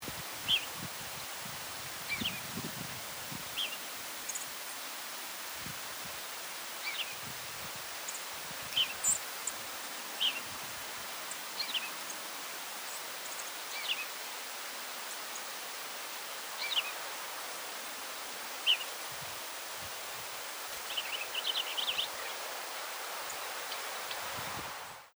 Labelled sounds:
Purple Finch (Haemorhous purpureus)
- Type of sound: call, song
- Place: Mount Diablo SP, Contra Costa County, California, United States
- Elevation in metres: 850
- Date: 2019-10-21 10:30
- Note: Bird giving repeated calls, then singing and ending with two "pwik" call notes. from an oak about 300 ft. from the trail. Amplified edited with high pass filter, and fade out